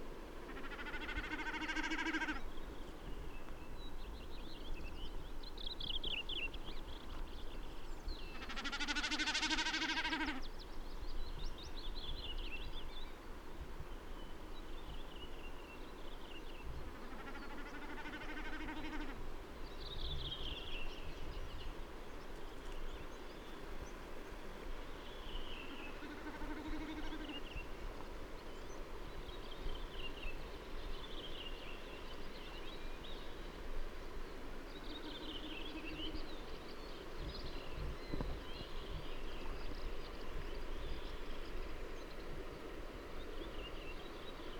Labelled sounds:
Common Snipe (Gallinago gallinago)